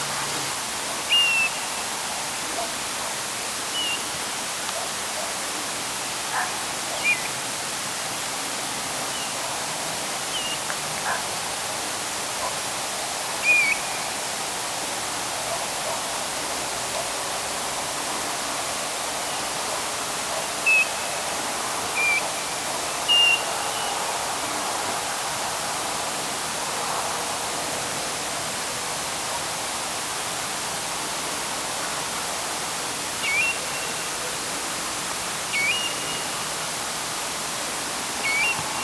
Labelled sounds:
European Golden Plover (Pluvialis apricaria)
- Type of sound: call
- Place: Broadland District (near Haveringland), Norfolk, England, United Kingdom
- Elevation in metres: 40
- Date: 2022-10-02 19:00
- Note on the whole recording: Recorded shortly after dusk by a cereal crop stubble field. Calm conditions, little cloud and quarter moon. No filtering but recording normalised to -3db. Appears to be at least 2 birds calling